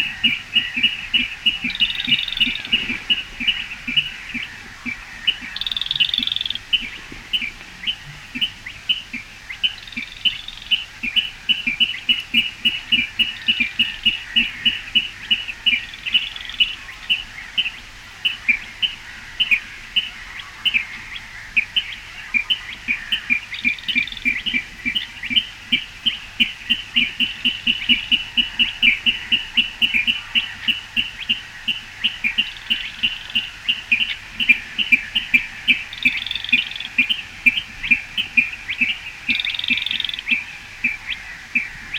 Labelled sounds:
Baillon's Crake (Zapornia pusilla)
- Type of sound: song